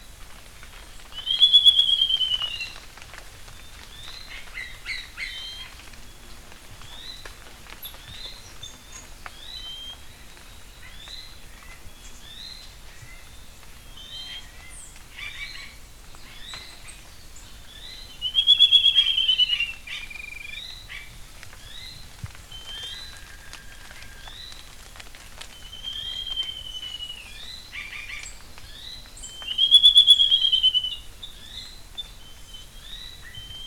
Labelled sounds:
Slaty-crowned Antpitta (Grallaricula nana)
- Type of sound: song
- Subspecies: nana
- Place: Huacamayos ridge, Napo, Ecuador
- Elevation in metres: 2000
- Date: 2006-02-13 06:30
- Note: ID certainty 100%. (Archiv. tape 191 side A track 46 seq. A)